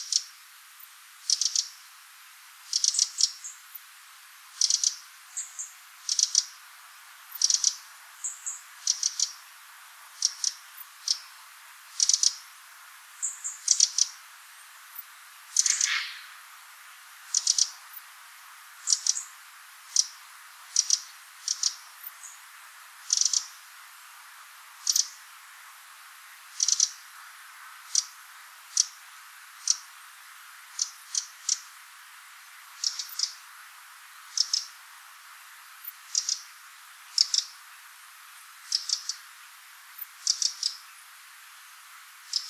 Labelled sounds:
Eurasian Wren (Troglodytes troglodytes)
- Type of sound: alarm call